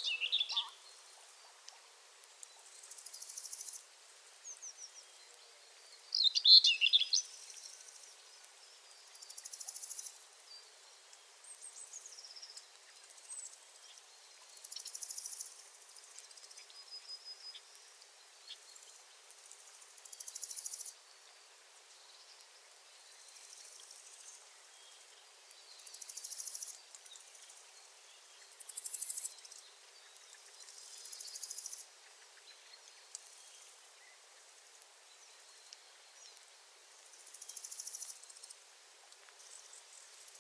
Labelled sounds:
Common Whitethroat (Curruca communis)
- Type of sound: song